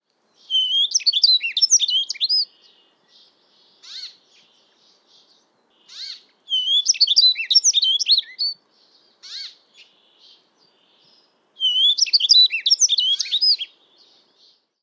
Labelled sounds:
Rustic Bunting (Emberiza rustica)
- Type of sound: song
- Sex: male
- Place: Väster-Stormyran, Lycksele, Västerbottens, Sweden
- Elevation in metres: 460
- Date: 2020-05-25 20:00
- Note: Swamp forest boarding open mire with tussocks, birch and spruce trees